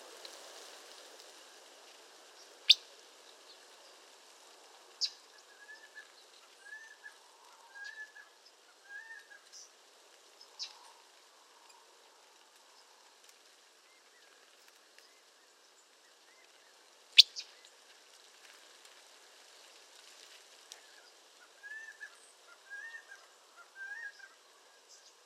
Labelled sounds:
Dickcissel (Spiza americana)
- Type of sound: call